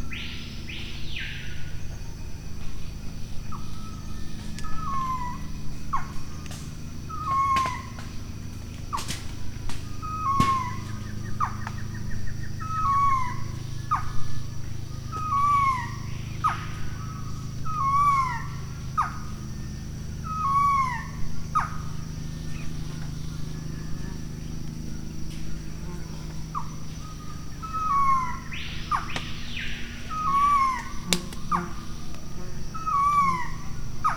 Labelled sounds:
Pavonine Quetzal (Pharomachrus pavoninus)
- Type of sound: song